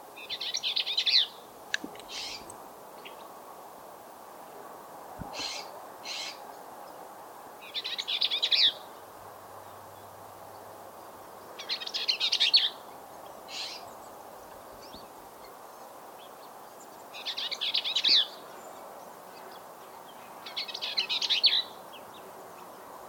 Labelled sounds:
Bell's Vireo (Vireo bellii)